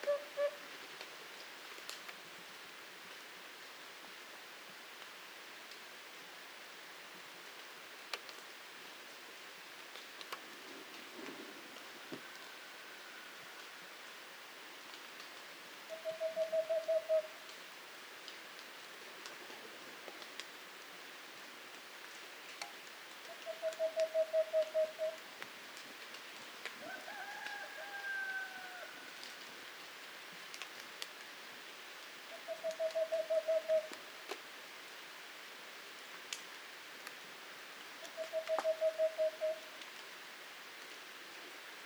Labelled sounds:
Whiskered Screech Owl (Megascops trichopsis)